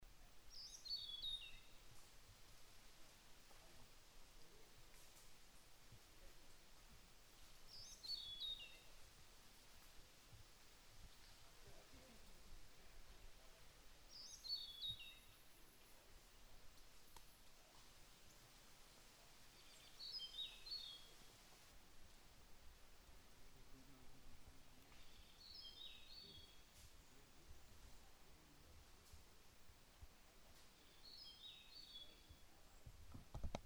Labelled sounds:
Black-headed Nightingale-Thrush (Catharus mexicanus)
- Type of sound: song
- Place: Reserva de la Biosfera Río Plátano - El Copo, frontera entre Olancho y Colon, Honduras
- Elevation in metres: 950
- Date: 2015-07-03 10:30